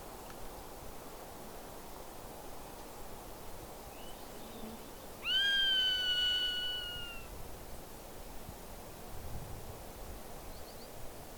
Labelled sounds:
Zone-tailed Hawk (Buteo albonotatus)
- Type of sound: call